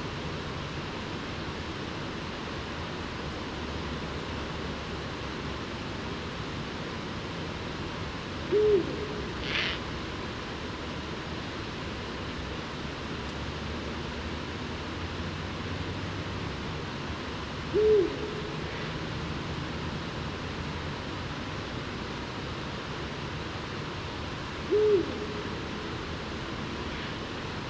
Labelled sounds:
Eurasian Eagle-Owl (Bubo bubo)